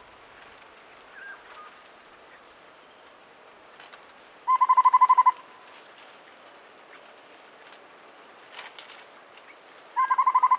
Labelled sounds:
White-browed Scimitar Babbler (Pomatorhinus schisticeps)